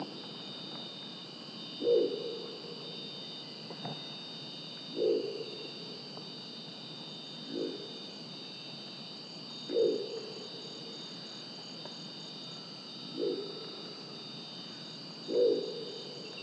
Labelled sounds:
Crested Owl (Lophostrix cristata)
- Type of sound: song
- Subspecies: cristata
- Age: adult
- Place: Nueva Esperanza, Pando, BO, Bolivia
- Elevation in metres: 100
- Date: 2021-08-21 21:39
- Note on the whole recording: maybe it are two birds (duet?) because there is difference in the call